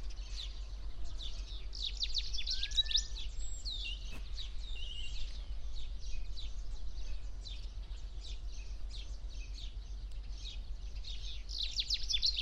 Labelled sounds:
House Bunting (Emberiza sahari)
- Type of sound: song